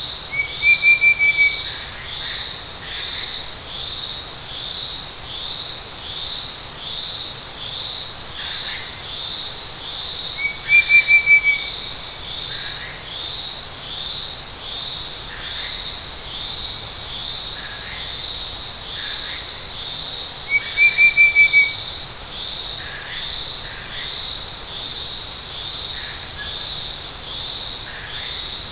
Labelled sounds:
Rufous-capped Babbler (Cyanoderma ruficeps)
- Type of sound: song